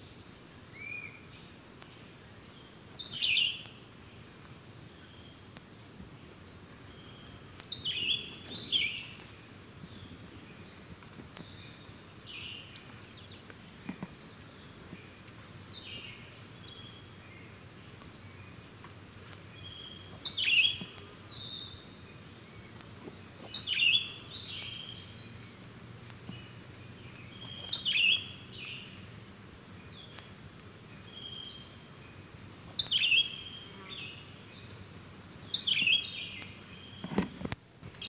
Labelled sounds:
Buff-throated Saltator (Saltator maximus)
- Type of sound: song